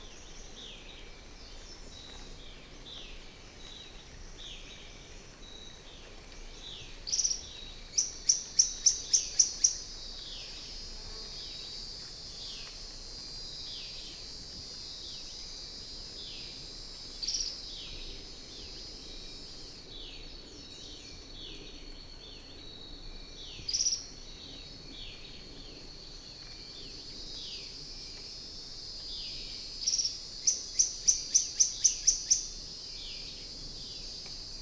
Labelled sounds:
Ochre-breasted Foliage-gleaner (Anabacerthia lichtensteini)
- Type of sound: call, song
- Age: adult
- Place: Iguaí, Bahia, Brazil
- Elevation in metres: 950
- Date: 2023-10-19 04:48